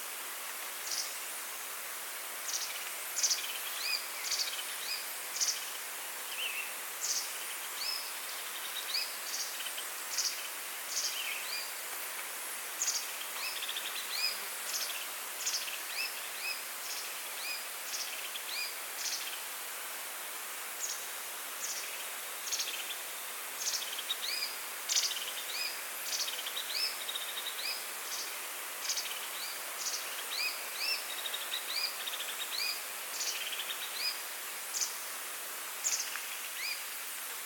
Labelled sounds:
White-whiskered Laughingthrush (Trochalopteron morrisonianum)
- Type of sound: call
- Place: Yushan, Taiwan
- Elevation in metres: 3200
- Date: 2020-05-28 11:30